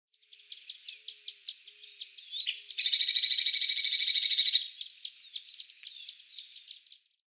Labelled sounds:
Checkered Woodpecker (Veniliornis mixtus)
- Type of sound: call
- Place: North of Cafayate, Salta, Argentina
- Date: 2013-10-14 09:00